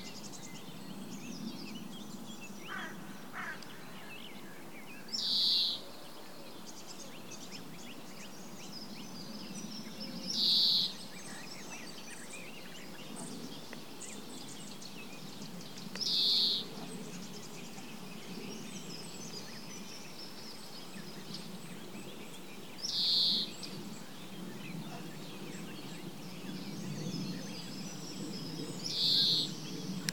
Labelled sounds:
European Greenfinch (Chloris chloris)
- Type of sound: song